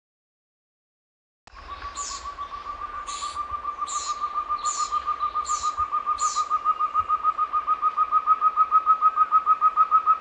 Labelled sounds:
Barred Antthrush (Chamaeza mollissima)
- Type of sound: song
- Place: Alto Nieve, east of Abra Patricia, San Martín, Peru
- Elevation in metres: 2500
- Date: 2006-07-28 7:00